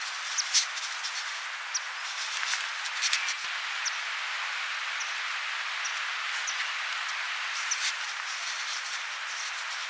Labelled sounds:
Swamp Sparrow (Melospiza georgiana)
- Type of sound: call
- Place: Loveland, Larimer County, Colorado, United States
- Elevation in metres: 1500
- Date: 2016-01-09 12:30
- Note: Recording edited and spliced for clarity. Wintering bird at Rivers Edge Natural Area